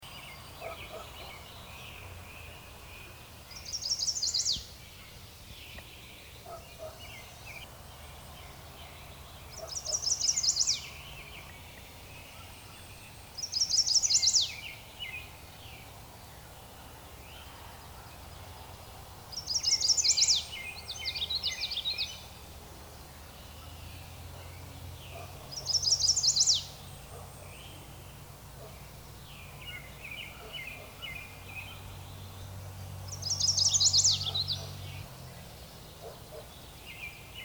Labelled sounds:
Chestnut-sided Warbler (Setophaga pensylvanica)
- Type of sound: song
- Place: Watts Flats WMA, Town of Harmony (near Ashville), Chautauqua County, New York, United States
- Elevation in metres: 440
- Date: 2016-05-22 07:57